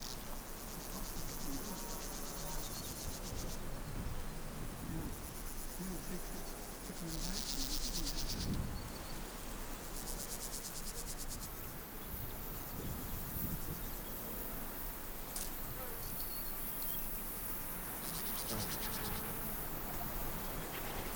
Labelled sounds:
Festive Toothed Grasshopper (Stenobothrus festivus)
- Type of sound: calling song
- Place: (Extremadura - Cáceres); Puerto de Honduras, 2016-06-26 loc 3, Spain
- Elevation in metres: 1430
- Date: 2016-06-26 16:13